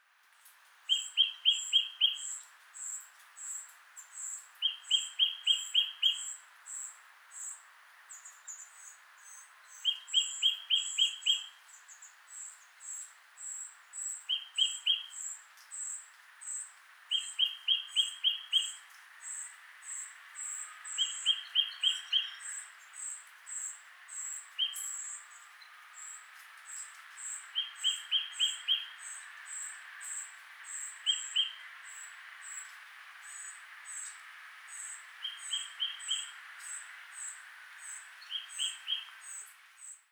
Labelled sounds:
Black-headed Apalis (Apalis melanocephala)
- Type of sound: song
- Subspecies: melanocephala
- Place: Diani, Kwale County, Kenya
- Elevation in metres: 20
- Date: 2020-01-27 13:00
- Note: High-pitched calls in background are juv. Bearded Scrub-Robin begging. Same bird as XC523316